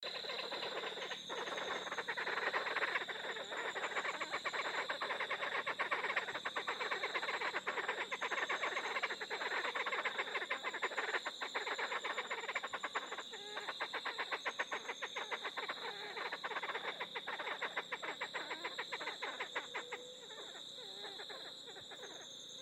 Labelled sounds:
Speckled Chachalaca (Ortalis guttata)
- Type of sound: call
- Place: Quebrada Upaquihua, San Martin dept., Peru
- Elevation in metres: 260
- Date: 2015-06-27 08:30